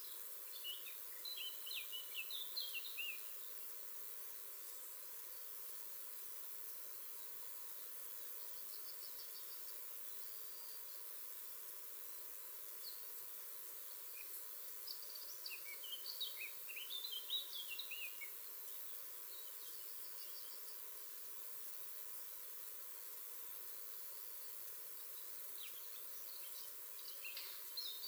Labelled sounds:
Eurasian Blackcap (Sylvia atricapilla)
- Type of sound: song